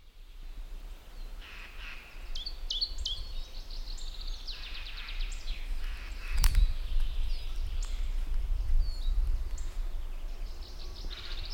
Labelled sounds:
Common Chiffchaff (Phylloscopus collybita)
- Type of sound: song